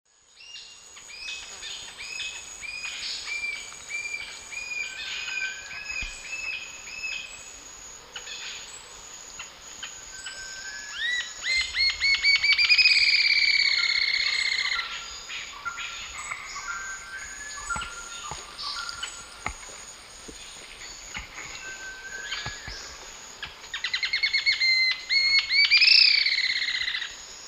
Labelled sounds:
White-chinned Jacamar (Galbula tombacea)
- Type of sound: call, song
- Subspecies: tombacea
- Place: Sucumbíos: Imuyacocha (Lagartococha), Ecuador
- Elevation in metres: 190